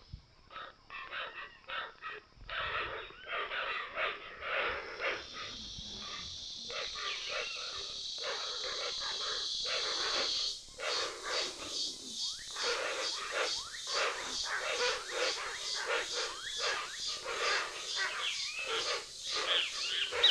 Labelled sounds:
Hoatzin (Opisthocomus hoazin)
- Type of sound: call